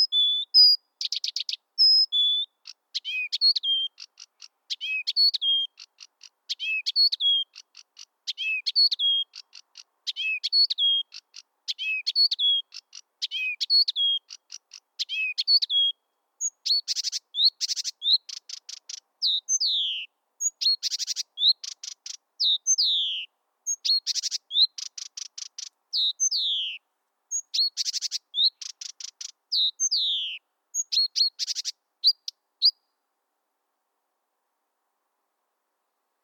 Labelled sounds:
Blyth's Reed Warbler (Acrocephalus dumetorum)
- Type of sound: song